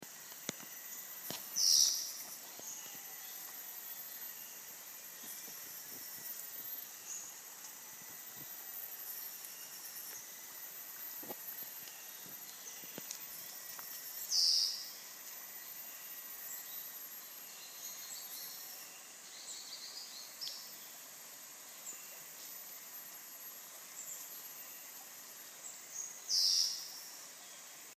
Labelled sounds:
Blue Whistling Thrush (Myophonus caeruleus)
- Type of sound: call
- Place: Sri Phang Nga National Park, Khura Buri, Chang Wat Phang-nga, Thailand
- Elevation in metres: 70
- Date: 2016-04-13 08:30
- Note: This bird about 40' away, sitting on a large rock in a stream, preening